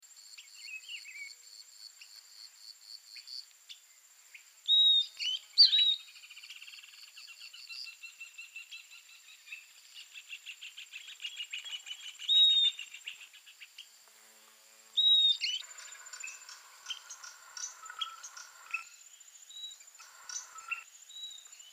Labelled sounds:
Alder Flycatcher (Empidonax alnorum)
- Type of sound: call
- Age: adult
- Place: Barba Azul Nature Reserve, Beni, Bolivia
- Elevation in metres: 150
- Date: 2021-11-15 06:54
- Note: southbound migrant or wintering bird in cerrado; calling in response to Glaucidium whistles from us; messy recording, many intervals shortened